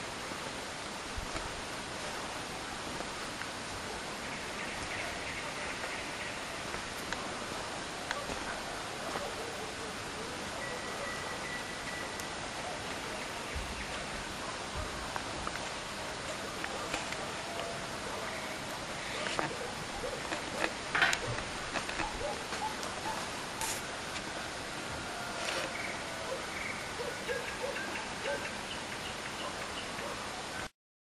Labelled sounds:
Thrush Nightingale (Luscinia luscinia)
- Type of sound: song